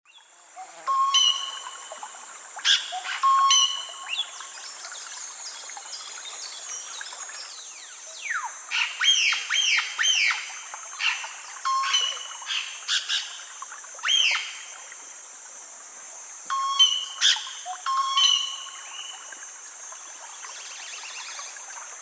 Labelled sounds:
Casqued Oropendola (Cacicus oseryi)
- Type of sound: call, song, calls
- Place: Sucumbíos: 'Sacha Lodge', n bank Río Napo, Ecuador
- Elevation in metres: 220